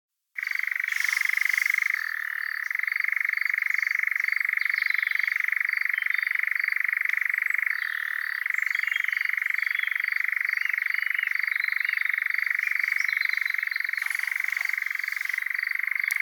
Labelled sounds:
European Nightjar (Caprimulgus europaeus)
- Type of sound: song
- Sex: male
- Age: adult
- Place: Uden, Uden, North Brabant, Netherlands
- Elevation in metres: 20
- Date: 2021-06-07 22:16